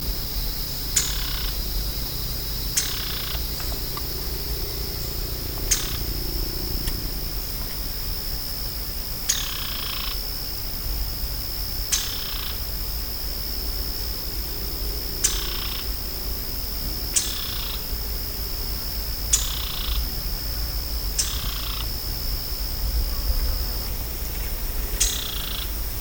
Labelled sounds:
Rufous-capped Spinetail (Synallaxis ruficapilla)
- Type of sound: song
- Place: Mata do Pessetti, Morro Grande, Santa Catarina, Brazil
- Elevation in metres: 80
- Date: 2015-01-20 11:30